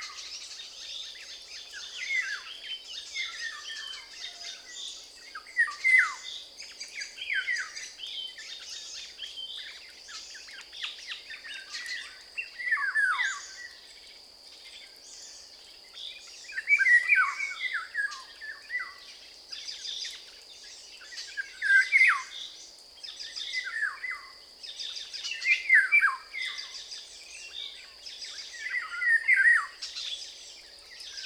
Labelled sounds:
Eurasian Golden Oriole (Oriolus oriolus)